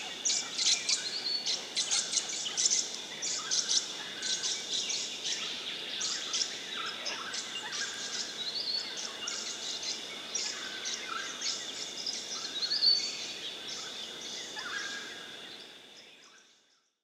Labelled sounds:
Little Lorikeet (Parvipsitta pusilla)
- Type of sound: flight call